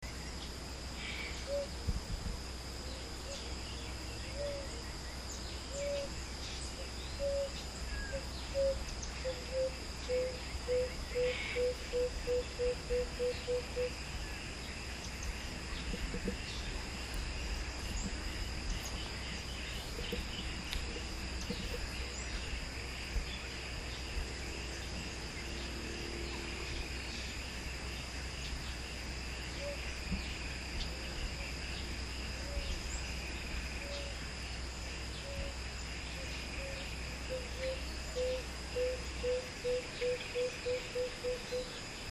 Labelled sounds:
Blue-spotted Wood Dove (Turtur afer)
- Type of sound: song
- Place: Dunga, Kisumu, Kenya
- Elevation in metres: 1100
- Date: 2011-01-18 10:30